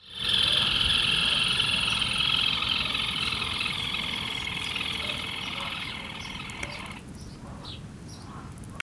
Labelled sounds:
Rufous-sided Crake (Laterallus melanophaius)
- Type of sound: song
- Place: Pontal do Paraná, Paraná, Brazil
- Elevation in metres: 0
- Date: 2016-06-17 14:00